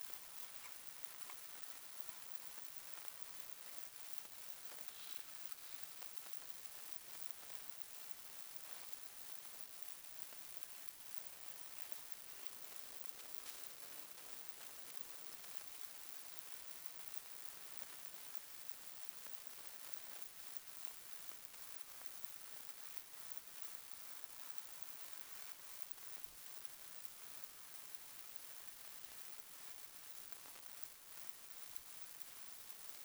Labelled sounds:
Lost Bright Bush-cricket (Poecilimon amissus)
- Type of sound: calling song
- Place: Arrondissement d'Istres (near Vitrolles), Bouches-du-Rhone, Provence-Alpes-Côte d'Azur, France
- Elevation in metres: 110
- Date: 2023-06-02 22:30